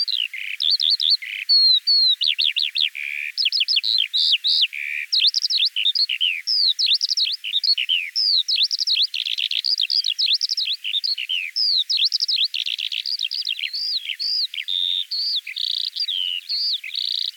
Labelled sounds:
Eurasian Skylark (Alauda arvensis)
- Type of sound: song